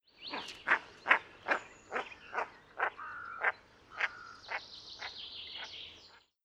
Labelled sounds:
Red-breasted Merganser (Mergus serrator)
- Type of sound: flight call
- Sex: female
- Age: adult
- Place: Stora Tuvan, Umeå, Västerbottens län, Sweden
- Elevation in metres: 0
- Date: 2021-06-17 06:00